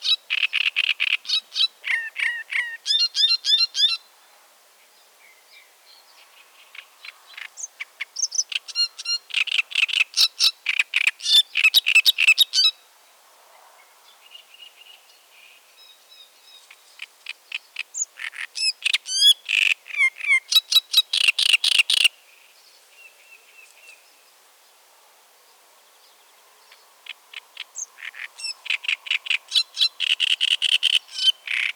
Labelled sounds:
Great Reed Warbler (Acrocephalus arundinaceus)
- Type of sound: song